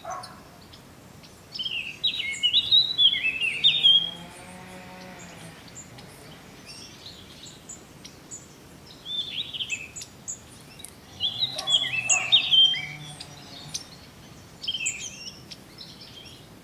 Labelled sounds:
Eurasian Blackcap (Sylvia atricapilla)
- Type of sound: song